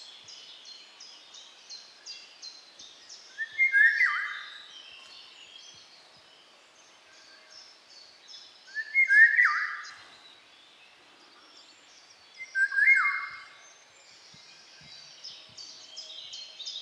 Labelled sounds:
Eurasian Golden Oriole (Oriolus oriolus)
- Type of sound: song